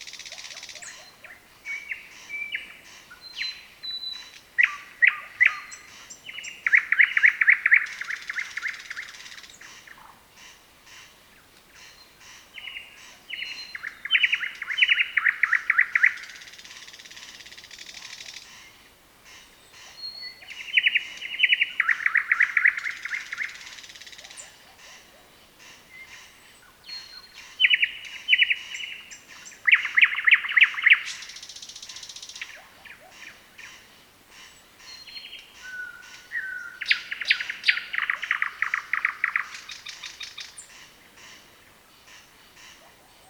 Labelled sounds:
Thrush Nightingale (Luscinia luscinia)
- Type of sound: song